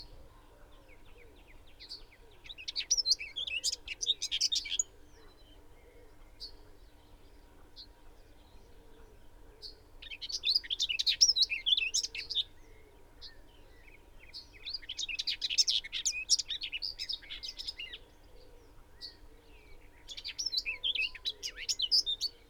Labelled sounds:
Common Whitethroat (Curruca communis)
- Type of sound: song
- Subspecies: communis
- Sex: male
- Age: adult
- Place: Great Britain (near Helperthorpe), North Yorkshire, England, United Kingdom
- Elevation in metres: 80
- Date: 2021-05-08 05:34